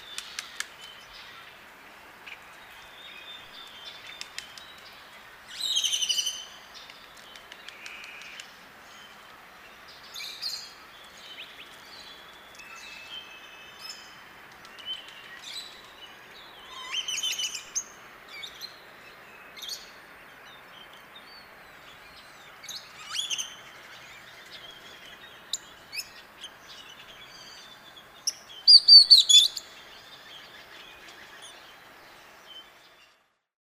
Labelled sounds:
Great-tailed Grackle (Quiscalus mexicanus)
- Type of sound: song